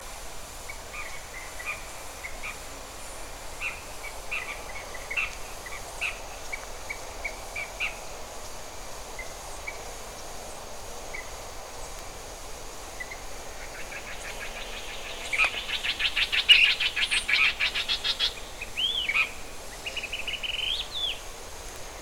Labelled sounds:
Boucard's Wren (Campylorhynchus jocosus)
- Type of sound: song
- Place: Yagul, Oaxaca, Mexico
- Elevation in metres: 1500
- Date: 2001-03-21 07:30
- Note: ID certainty 90%. (Archiv. tape 125 side B track 32 seq. B)